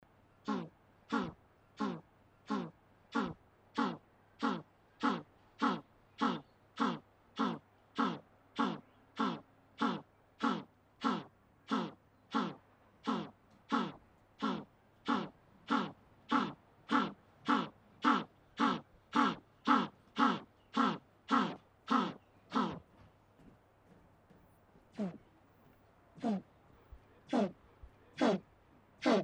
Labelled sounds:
African Penguin (Spheniscus demersus)
- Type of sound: song
- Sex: male
- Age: adult
- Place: Cape Town, Cape Town, Western Cape, South Africa
- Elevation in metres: 10
- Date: 2007-02-10 14:30